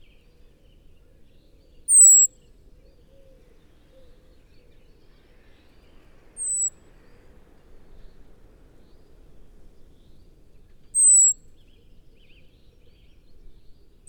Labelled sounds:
Song Thrush (Turdus philomelos)